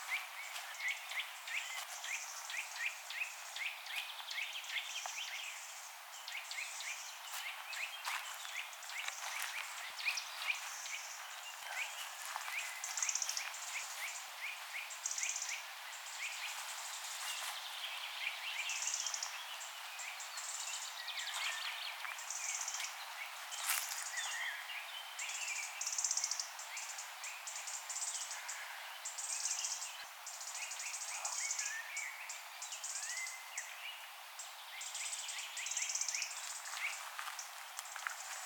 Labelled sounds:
Eurasian Nuthatch (Sitta europaea)
- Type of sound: call
- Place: Gmina Białowieża, hajnowski, podlaskie, Poland
- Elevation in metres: 160
- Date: 2019-06-01 17:00